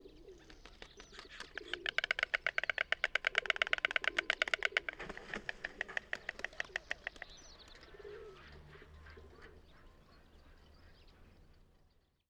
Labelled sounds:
White Stork (Ciconia ciconia)
- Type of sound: bill clapping
- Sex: female, male
- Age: adult
- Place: Tierras de Cantalejo y Santa María la Real de Nieva (near Ortigosa de Pestaño), Segovia, Castilla y León, Spain
- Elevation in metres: 850
- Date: 2022-03-07 12:30
- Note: Couple of storks at nest in the breeding colony on a building